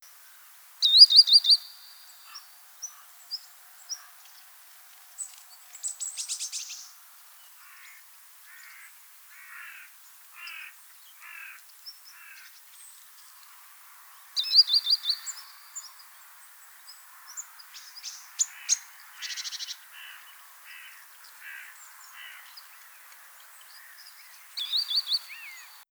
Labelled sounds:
Green Sandpiper (Tringa ochropus)
- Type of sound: flight call
- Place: Kiesgrube Thaining, near Thaining/Issing, Landsberg am Lech, Oberbayern, Bayern, Germany
- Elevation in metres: 700
- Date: 2023-08-14 06:29
- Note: have been preferentially staying in the north pit for days, where many gravel banks are currently protruding from the water. Total 3 Green Sandpipers , at least one of them from this year